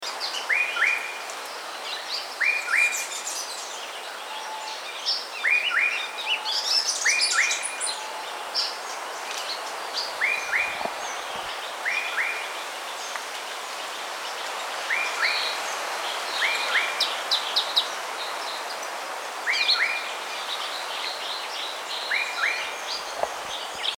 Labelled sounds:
Fülleborn's Boubou (Laniarius fuelleborni)
- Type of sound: call, duet
- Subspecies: fuelleborni
- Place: Malawi, Nyika NP, Acacia stand, Northern Region
- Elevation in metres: 1900
- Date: 2015-11-30 09:16